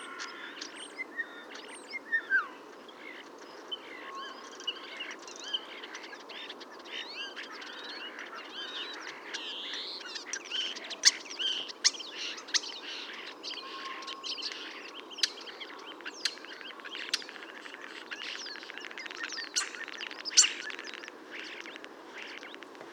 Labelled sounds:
Common Starling (Sturnus vulgaris)
- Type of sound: song